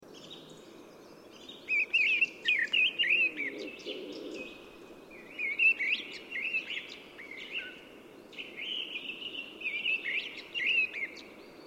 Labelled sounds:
Mistle Thrush (Turdus viscivorus)
- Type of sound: song
- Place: Entremont-le-Vieux, Savoie, Auvergne-Rhône-Alpes, France
- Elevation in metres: 1200
- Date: 2018-04-16 11:00